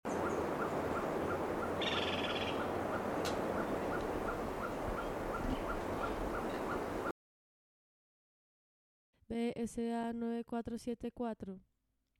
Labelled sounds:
Crimson-mantled Woodpecker (Colaptes rivolii)
- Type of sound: song
- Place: Río Pómeca, Colombia
- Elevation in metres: 2650
- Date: 1997-03-29